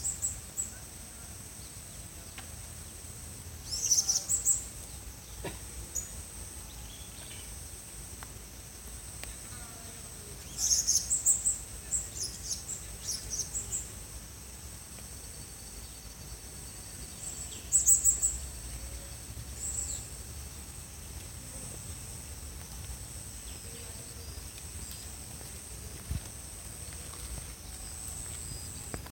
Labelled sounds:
Vernal Hanging Parrot (Loriculus vernalis)